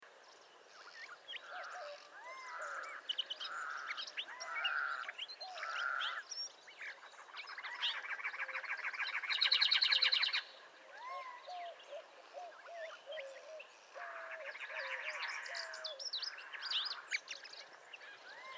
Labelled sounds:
Cactus Wren (Campylorhynchus brunneicapillus)
- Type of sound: call, song
- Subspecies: couesi
- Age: adult
- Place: Portal, Arizona, United States
- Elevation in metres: 1400
- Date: 2022-04-23 07:13
- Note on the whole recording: pair giving chuffing, rasping calls, louder after 0:33, then song; interval shortened at 0:54 to remove partial annotation